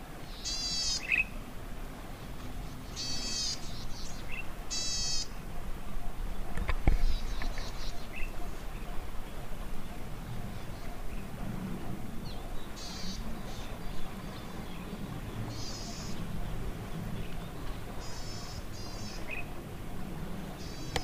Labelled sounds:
Golden-headed Cisticola (Cisticola exilis)
- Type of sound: song
- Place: San Nicolas, Batangas, Calabarzon, Philippines
- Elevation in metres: 40
- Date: 2014-07-10 13:30